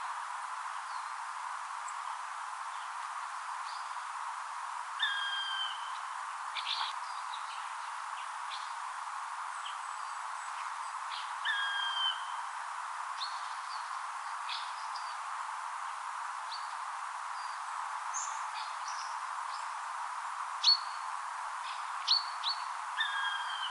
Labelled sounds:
Great Spotted Woodpecker (Dendrocopos major)
- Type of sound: call